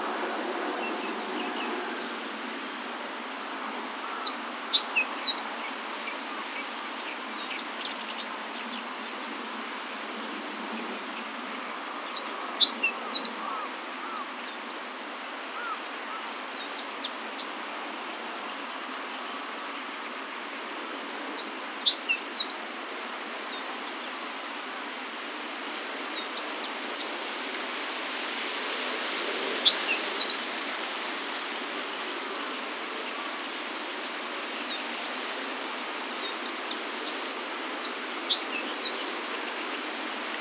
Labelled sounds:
Japanese Reed Bunting (Emberiza yessoensis)
- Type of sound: song